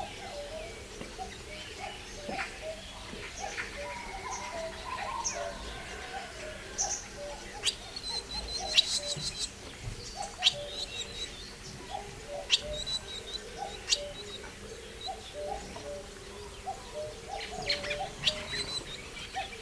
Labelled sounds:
Barn Swallow (Hirundo rustica)